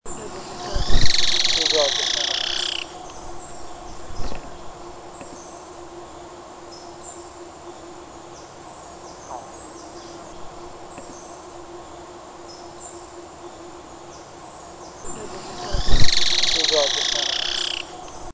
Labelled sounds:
Yellow-chinned Spinetail (Certhiaxis cinnamomeus)
- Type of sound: song
- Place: VPNN Isla de Salamanca, Colombia
- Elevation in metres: 25
- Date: 2011-11-28